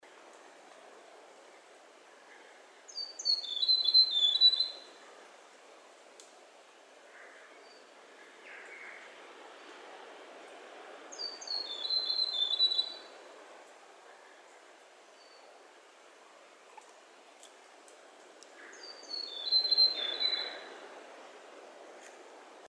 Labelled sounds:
Tomtit (Petroica macrocephala)
- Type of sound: song
- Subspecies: macrocephala
- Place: Trail to Monro Beach, New Zealand
- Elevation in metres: 30
- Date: 2014-11-20 10:30
- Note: Natural songs from an bird about 12m up in native podocarp forest